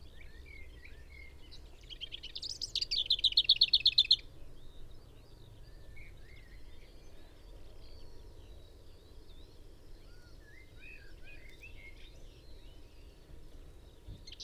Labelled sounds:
Lesser Whitethroat (Curruca curruca)
- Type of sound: song